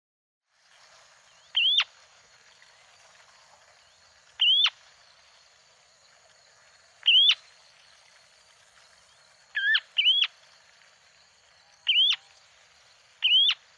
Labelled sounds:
Semipalmated Plover (Charadrius semipalmatus)
- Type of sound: call
- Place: Biolab Road, Canaveral National Seashore, Brevard County, Florida, United States
- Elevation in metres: 0
- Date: 2013-08-02 08:26
- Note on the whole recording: three took off in flight at end